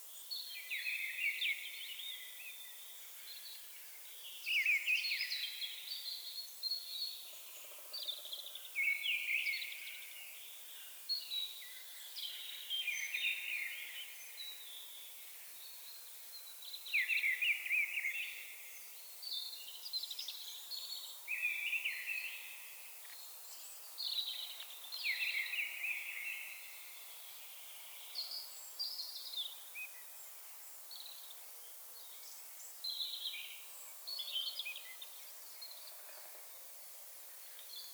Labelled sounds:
Mistle Thrush (Turdus viscivorus)
- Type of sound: song